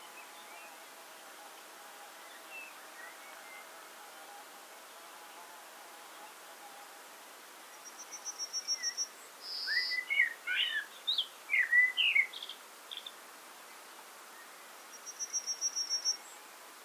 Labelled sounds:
Common Blackbird (Turdus merula)
- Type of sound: song